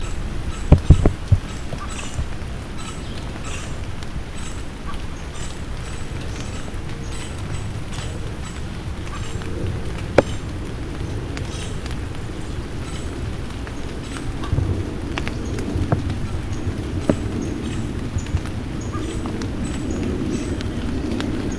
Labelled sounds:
Guayaquil Woodpecker (Campephilus gayaquilensis)
- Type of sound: call
- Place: Bosque Protector Cerro Blanco, Guayaquil, Guayas, Ecuador
- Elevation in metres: 50
- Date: 2020-02-14 08:38